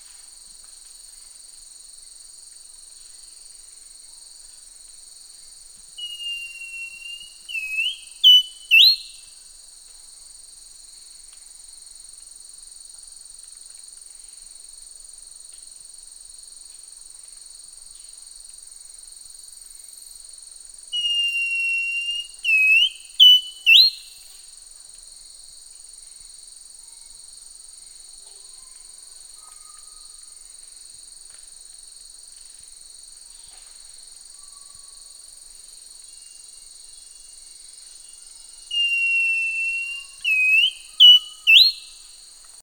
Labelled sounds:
Brown-winged Schiffornis (Schiffornis turdina)
- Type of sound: song